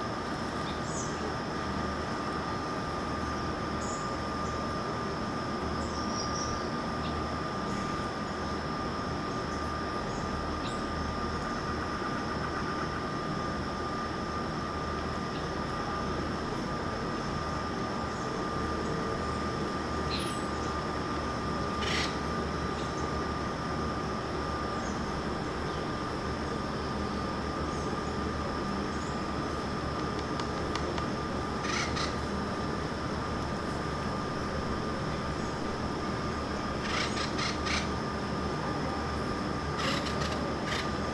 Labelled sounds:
Acorn Woodpecker (Melanerpes formicivorus)
- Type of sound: song